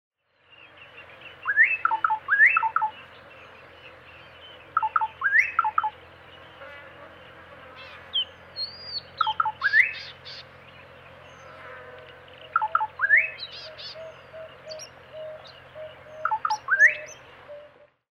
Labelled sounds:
Slate-colored Boubou (Laniarius funebris)
- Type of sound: song
- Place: Near Lembeni, Kilimanjaro, Tanzania
- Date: 2019-10-31 09:30